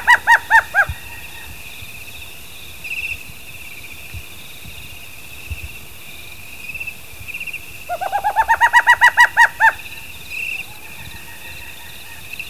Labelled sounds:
Koepcke's Screech Owl (Megascops koepckeae)
- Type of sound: song